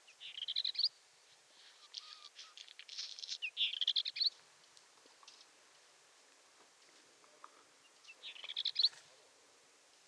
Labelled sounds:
Dusky Warbler (Phylloscopus fuscatus)
- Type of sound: call